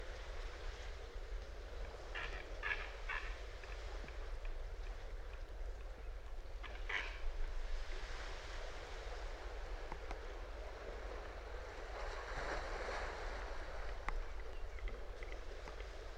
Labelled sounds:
European Shag (Gulosus aristotelis)
- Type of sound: call
- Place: Wicklow, County Wicklow, Ireland
- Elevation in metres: 0
- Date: 2022-05-03 4:52